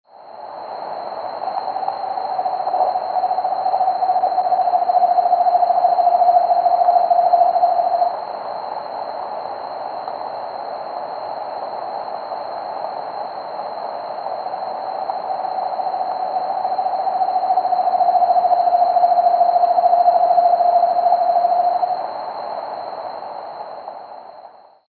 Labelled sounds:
Black-capped Screech Owl (Megascops atricapilla)
- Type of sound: song
- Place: PN Iguazu-Macuco, Misiones, Argentina
- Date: 1989-02-11